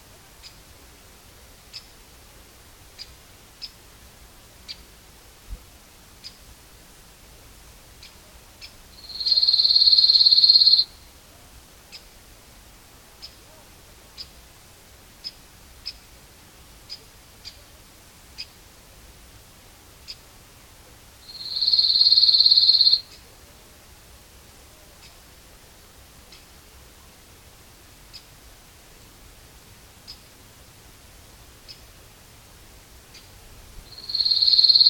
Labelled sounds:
Cirl Bunting (Emberiza cirlus)
- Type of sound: song